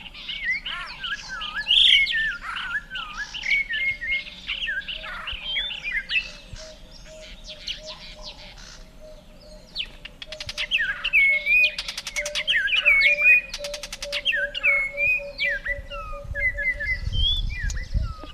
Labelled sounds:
Collared Palm Thrush (Cichladusa arquata)
- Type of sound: song